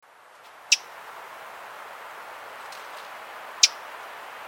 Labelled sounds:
Sooty Fox Sparrow (Passerella unalaschcensis)
- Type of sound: call
- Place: Fort Stevens SP (Coffenbury Lake), Clatsop County, Oregon, United States
- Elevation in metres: 10
- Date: 2018-11-11 15:44